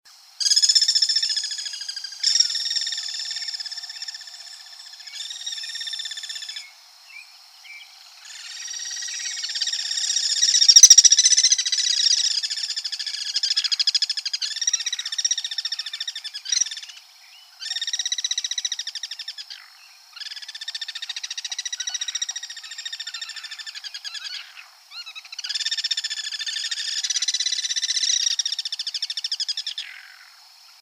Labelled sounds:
Guira Cuckoo (Guira guira)
- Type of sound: chorus
- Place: Inhotim, Brumadinho, Minas Gerais State, Brazil
- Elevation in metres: 770
- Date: 2006-09-21